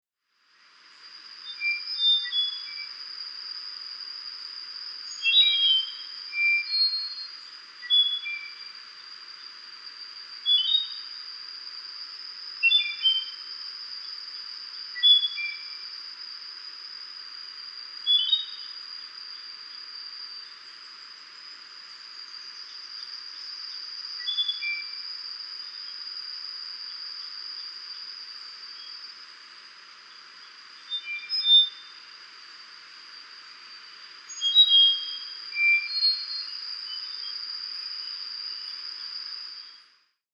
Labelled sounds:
Slaty-backed Nightingale-Thrush (Catharus fuscater)
- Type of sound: song
- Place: Tapantí NP, Cartago, Costa Rica
- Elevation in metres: 1250
- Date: 2010-03-16 16:20
- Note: Also a single phrase of Black-faced Solitaire at 5-6s